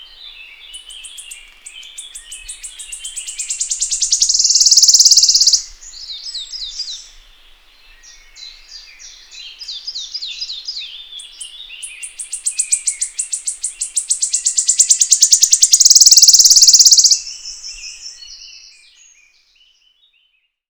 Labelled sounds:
Wood Warbler (Phylloscopus sibilatrix)
- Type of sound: song